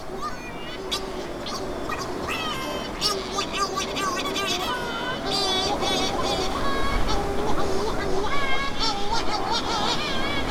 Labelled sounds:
Cory's Shearwater (Calonectris borealis)